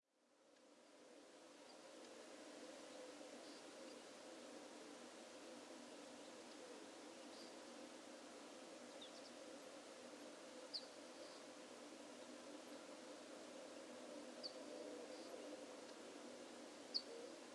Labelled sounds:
Ortolan Bunting (Emberiza hortulana)
- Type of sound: call, flight call
- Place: Robertsfors Ö, Robertsfors Municipality, Västerbottens län, Sweden
- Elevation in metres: 0
- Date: 2023-08-23 06:30